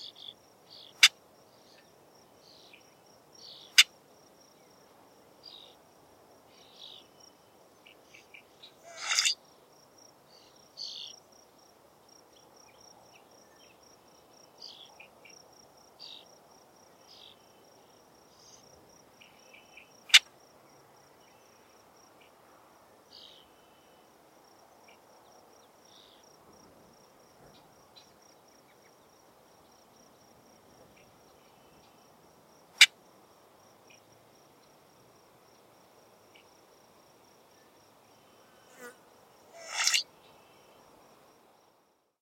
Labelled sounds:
Brewer's Blackbird (Euphagus cyanocephalus)